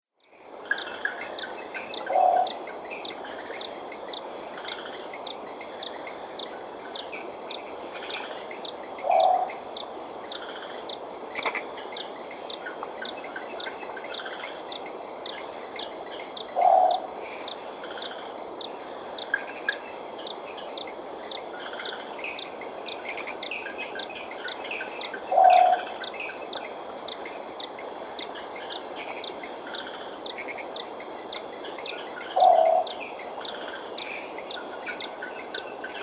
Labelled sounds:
West Solomons Owl (Athene jacquinoti)
- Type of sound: song
- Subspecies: eichhorni
- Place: Near Tohei, Kunua District, Autonomous Region of Bougainville, Papua New Guinea
- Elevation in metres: 295
- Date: 2019-10-18 01:10